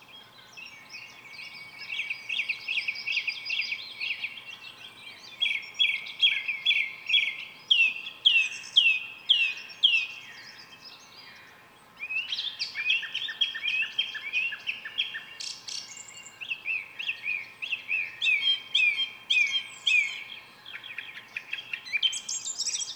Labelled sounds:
Song Thrush (Turdus philomelos)